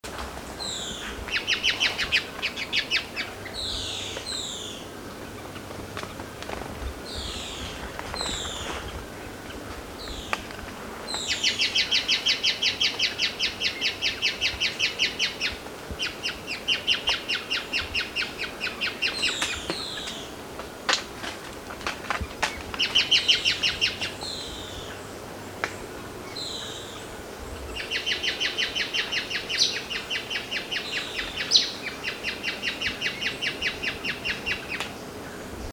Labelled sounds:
Fuscous Flycatcher (Cnemotriccus fuscatus)
- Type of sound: call
- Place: Pousada Jardim da Amazônia, Brazil
- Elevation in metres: 300
- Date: 2018-07-04 07:00